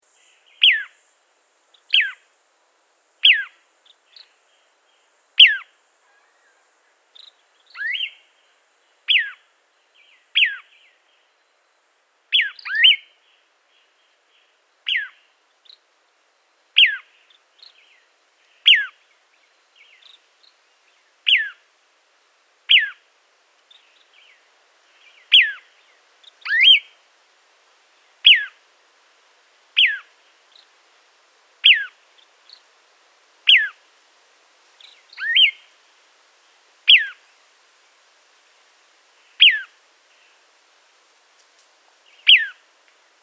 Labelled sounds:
Yungas Manakin (Chiroxiphia boliviana)
- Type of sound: call
- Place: Abra Maruncunca, Puno, Peru
- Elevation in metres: 2050
- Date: 2009-11-08 15:00
- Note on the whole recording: calls and wing whirrs from two displaying males